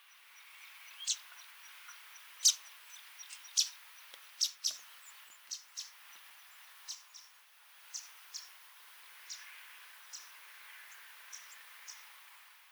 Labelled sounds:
Paddyfield Pipit (Anthus rufulus)
- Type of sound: call
- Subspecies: rufulus
- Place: That Luang lake & fields, Vientiane Prefecture, Laos
- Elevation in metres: 160
- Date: 2020-04-24 08:30